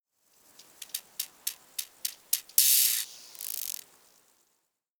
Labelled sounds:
Iberian Banded Grasshopper (Arcyptera tornosi)
- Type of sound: calling song
- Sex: male
- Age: adult
- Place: Puerto de la Fuenfria, Revenga, Segovia, Castilla y León, Spain
- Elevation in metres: 1800
- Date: 2017-07-14 15:00
- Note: Same individual as XC779275 and XC779276. Temperature unknown. High-pass filtered. dr100mkIII + me66